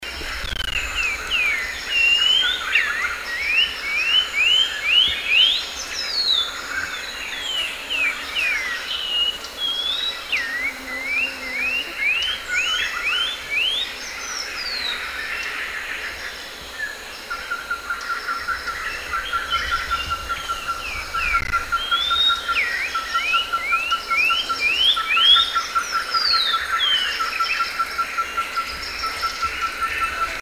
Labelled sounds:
Western Bluebill (Spermophaga haematina)
- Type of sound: song
- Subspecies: pustulata
- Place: Lac Ossa Wildlife Reserve, Cameroon
- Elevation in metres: 0
- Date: 2012-03-25
- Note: singing from thick understory